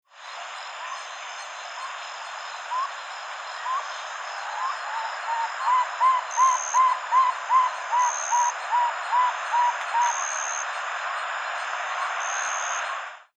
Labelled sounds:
Tody Motmot (Hylomanes momotula)
- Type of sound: song
- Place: Las Heliconias Lodge, Alajuela, Costa Rica
- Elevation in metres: 800
- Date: 2010-03-25 16:25